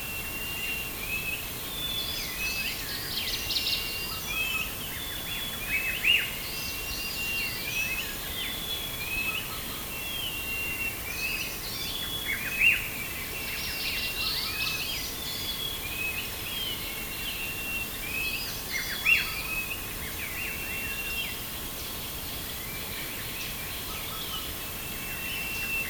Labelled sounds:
Winifred's Warbler (Scepomycter winifredae)